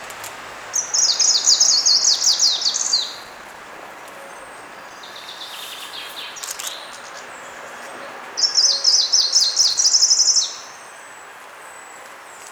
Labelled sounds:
Greenish Warbler (Phylloscopus trochiloides)
- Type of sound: song
- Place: Burgemeester Visserpark (near Alphen aan den Rijn), Alphen aan Den Rijn, Zuid-Holland, Netherlands
- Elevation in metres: 0
- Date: 2011-06-20 10:00